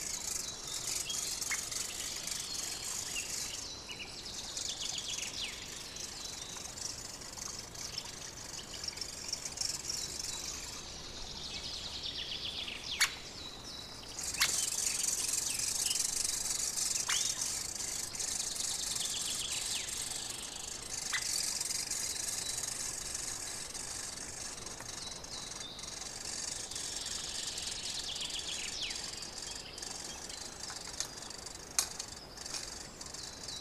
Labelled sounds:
Eurasian Three-toed Woodpecker (Picoides tridactylus)